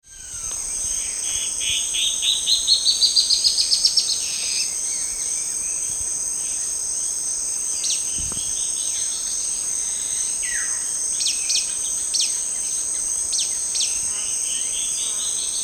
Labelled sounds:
Dusky-throated Antshrike (Thamnomanes ardesiacus)
- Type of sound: call, song
- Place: Amazon Manu Lodge, Madre de Dios, Peru
- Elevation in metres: 260
- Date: 2011-10-11 9:17
- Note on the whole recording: With a large mixed understory flock. Males and females seen (vocal?). Possibly an aggressive encounter between two pairs? Red Howler Monkey also in BG. Same birds as previous cut